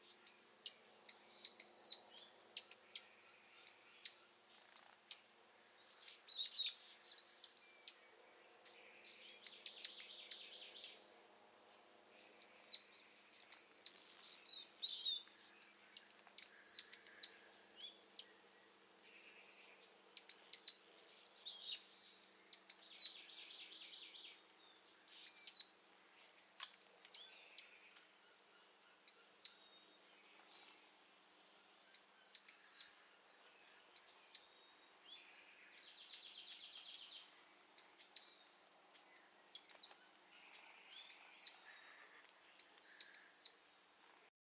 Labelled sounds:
Northern Beardless Tyrannulet (Camptostoma imberbe)